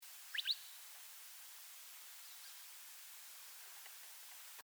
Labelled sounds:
Curve-billed Thrasher (Toxostoma curvirostre)
- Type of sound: call
- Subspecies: celsum
- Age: adult
- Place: Wood Canyon, Peloncillo Mountains, Cochise County, Arizona, United States
- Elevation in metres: 1400
- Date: 2020-10-31 08:35
- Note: individual/territory no 4 recorded on this date; call type like eastern celsum